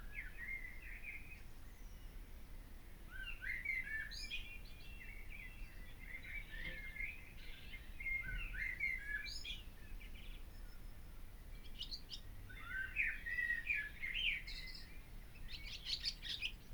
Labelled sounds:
Barn Swallow (Hirundo rustica)
- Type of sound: song